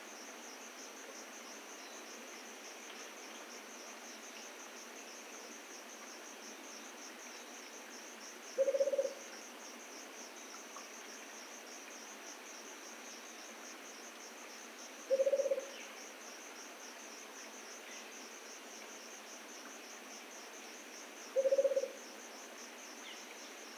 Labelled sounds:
Rufous-capped Motmot (Baryphthengus ruficapillus)
- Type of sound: song